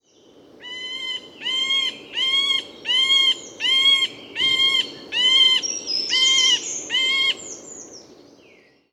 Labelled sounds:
Middle Spotted Woodpecker (Dendrocoptes medius)
- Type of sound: song
- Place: near Flavigny-sur-Ozerain, Côte-d'Or, Bourgogne-Franche-Comté, France
- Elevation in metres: 440
- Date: 2020-04-22 09:00